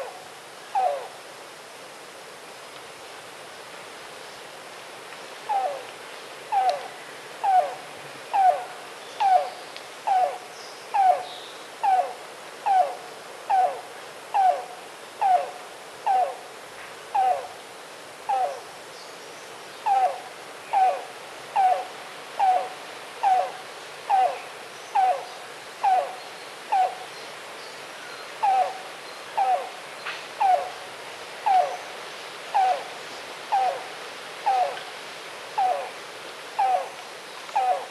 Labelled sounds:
Pearly-breasted Cuckoo (Coccyzus euleri)
- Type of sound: song